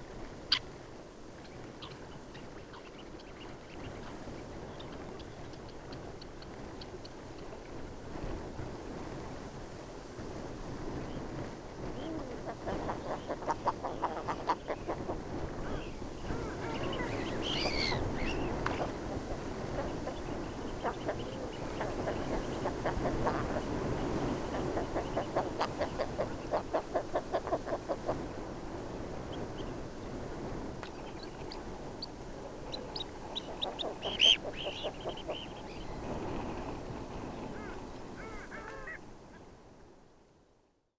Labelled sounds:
King Eider (Somateria spectabilis)
- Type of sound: call